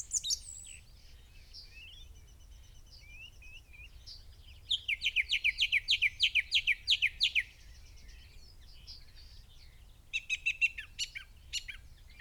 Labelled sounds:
Song Thrush (Turdus philomelos)
- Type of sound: song